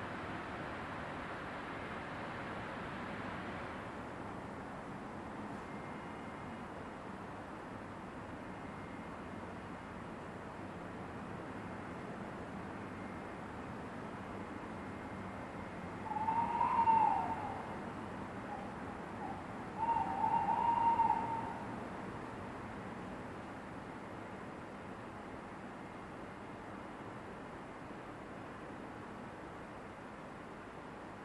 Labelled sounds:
Tawny Owl (Strix aluco)